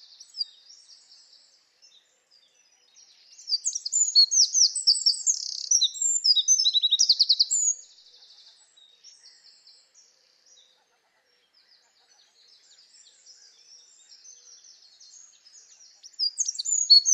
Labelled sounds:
Eurasian Wren (Troglodytes troglodytes)
- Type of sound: song